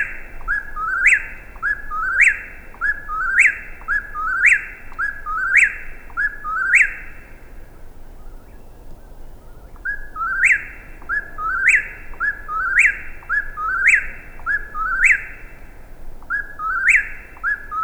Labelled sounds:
Eastern Whip-poor-will (Antrostomus vociferus)
- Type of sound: song